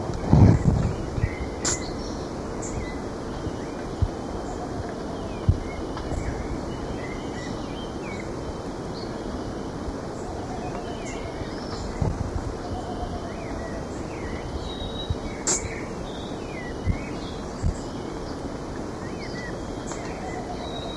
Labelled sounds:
White-throated Screech Owl (Megascops albogularis)
- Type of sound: song
- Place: Sumaco Camp 2, Orellana Province, Ecuador
- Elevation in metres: 2500
- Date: 2004-04-12 18:30